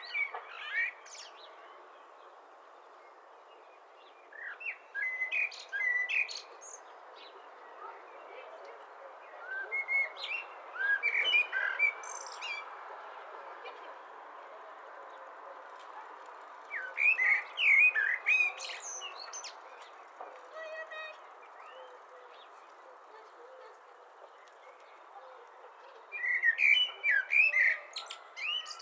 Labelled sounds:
Common Blackbird (Turdus merula)
- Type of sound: song